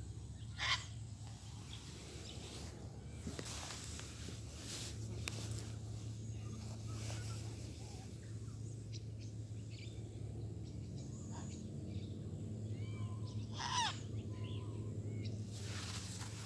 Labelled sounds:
Sulphur-crested Cockatoo (Cacatua galerita)
- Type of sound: call